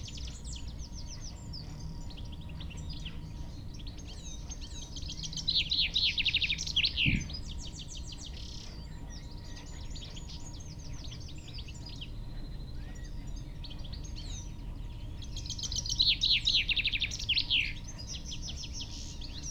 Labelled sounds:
Common Chaffinch (Fringilla coelebs)
- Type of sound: song